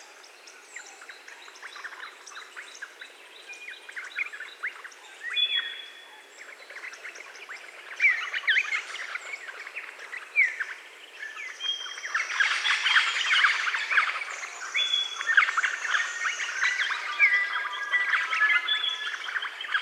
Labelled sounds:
Crimson Rosella (Platycercus elegans)
- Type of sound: call